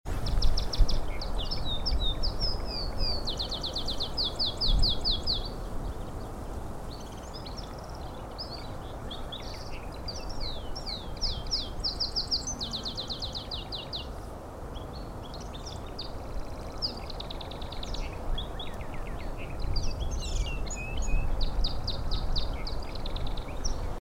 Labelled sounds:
Atlantic Canary (Serinus canaria)
- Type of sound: song
- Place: Comarca Centro (near Tejeda), Las Palmas, Canarias, Spain
- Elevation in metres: 700
- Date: 2017-02-17 08:25